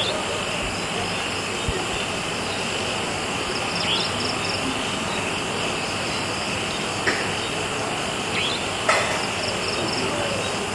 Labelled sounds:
Savanna Nightjar (Caprimulgus affinis)